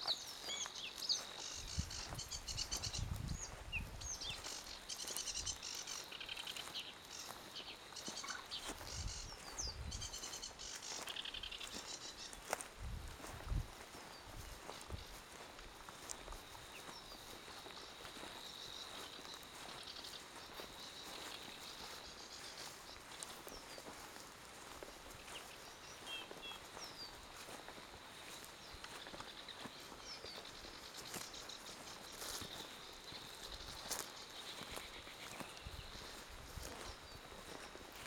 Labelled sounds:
Bluethroat (Luscinia svecica)
- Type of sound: song